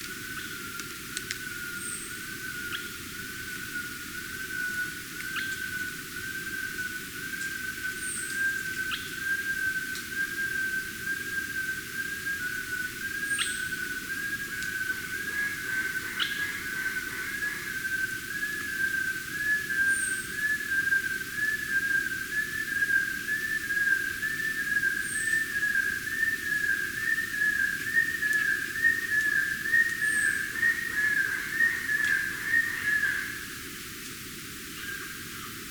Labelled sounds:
Barred Long-tailed Cuckoo (Cercococcyx montanus)
- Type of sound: song
- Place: Suni camp, Chita Forest, southern Udzungwa Scarp, Tanzania
- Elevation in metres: 1502
- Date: 2019-07-09 06:33